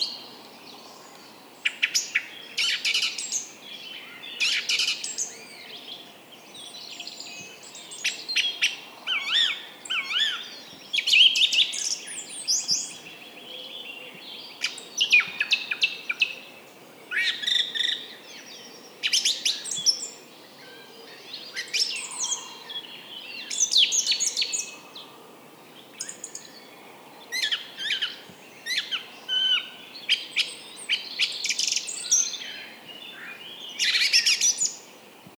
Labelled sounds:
Song Thrush (Turdus philomelos)
- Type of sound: song